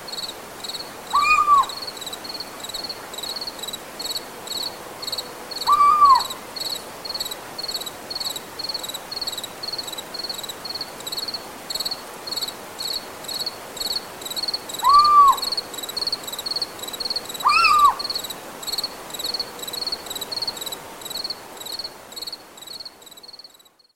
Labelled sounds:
Little Owl (Athene noctua)
- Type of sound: call